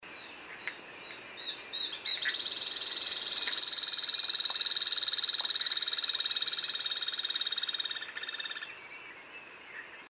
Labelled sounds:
Brown-rumped Tapaculo (Scytalopus latebricola)
- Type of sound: song
- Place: San Lorenzo Ridge, Santa Marta Mts, Magdalena, Colombia
- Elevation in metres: 2590
- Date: 2012-04-15 05:49
- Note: High altitude montane forest. Not seen. Identified by comparison with XC59660, 10186 and 14044